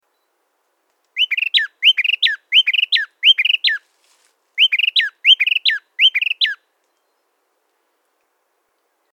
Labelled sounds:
Bar-winged Wood Wren (Henicorhina leucoptera)
- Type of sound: song
- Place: ACP Abra Patricia-Alto Nieva, San Martín, Peru
- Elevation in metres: 1950
- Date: 2010-01-03 09:00